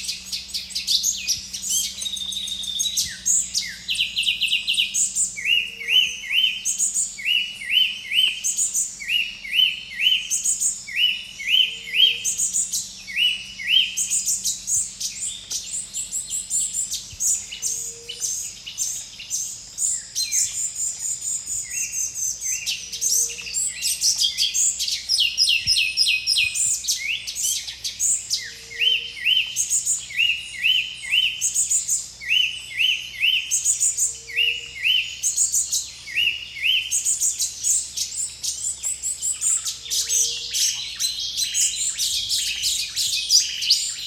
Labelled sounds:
Ochre-breasted Tanager (Chlorothraupis stolzmanni)
- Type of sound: dawn song